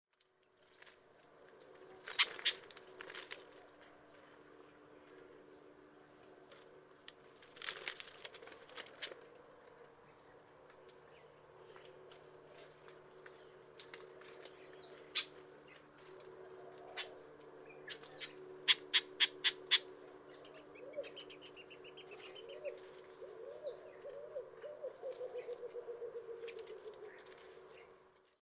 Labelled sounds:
Slaty Monarch (Mayrornis lessoni)
- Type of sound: call
- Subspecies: lessoni
- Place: Caqalai Island, Fiji
- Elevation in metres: 1
- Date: 2012-06-08 16:32